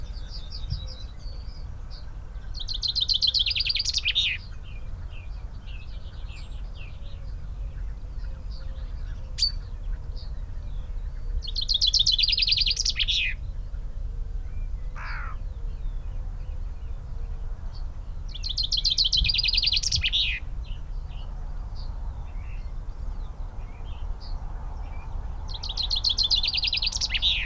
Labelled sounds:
Common Chaffinch (Fringilla coelebs)
- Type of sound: call, song
- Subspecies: coelebs
- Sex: male
- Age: adult
- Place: Ryedale District, (near Helperthorpe), North Yorkshire, England, United Kingdom
- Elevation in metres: 90
- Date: 2021-03-01 07:35
- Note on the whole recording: Chaffinch song ... call ... upward facing SASS to Zoom H5 ... taken from extended unattended recording ... background noise